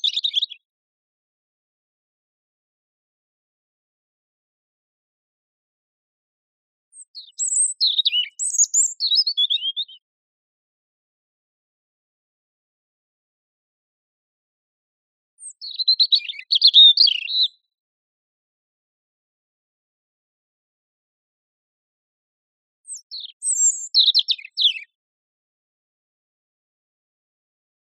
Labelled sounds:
European Robin (Erithacus rubecula)
- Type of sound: song